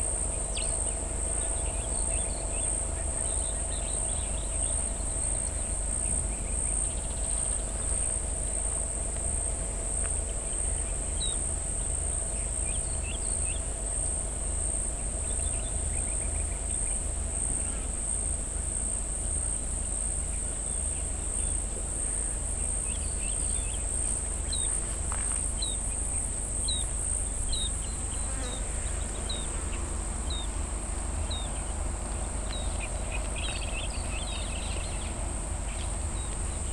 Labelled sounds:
Buff-bellied Mannikin (Lonchura melaena)